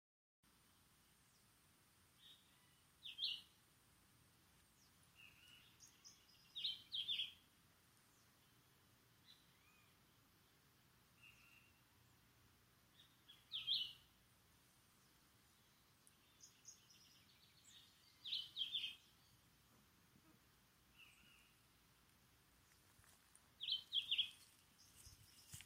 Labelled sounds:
Chivi Vireo (Vireo chivi)
- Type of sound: song
- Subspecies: caucae
- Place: Obando, Valle del Cauca, Colombia
- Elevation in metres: 900
- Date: 2020-11-15 09:30
- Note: In a Guadual